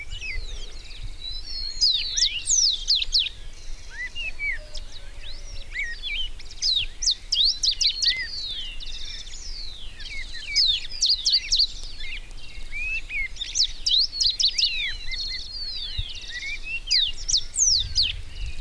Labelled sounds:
Yellow-breasted Brushfinch (Atlapetes latinuchus)
- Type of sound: dawn song
- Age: adult
- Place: Calacali, 1.5Km desde la "Y a Moraspungo, Hacienda grande Amarilla, Ecuador
- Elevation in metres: 3000
- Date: 2023-05-21 05:51